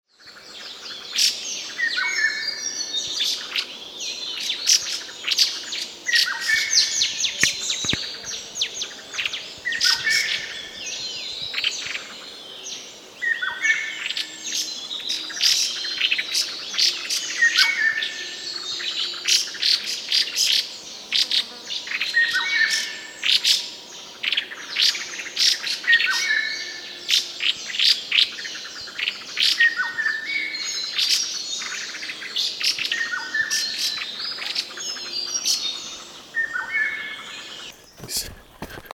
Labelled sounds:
White-browed Laughingthrush (Pterorhinus sannio)
- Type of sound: call
- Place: Laifengshan National Forest Park, China
- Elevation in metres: 1800
- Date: 2008-05-26 06:45
- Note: Chattering calls from a family group. A different species singing in the background?